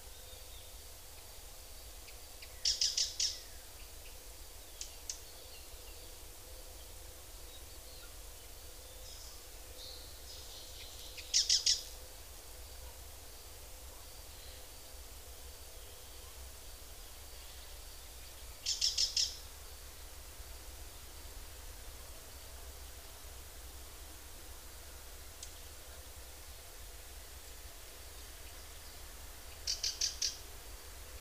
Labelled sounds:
Sardinian Warbler (Curruca melanocephala)
- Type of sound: call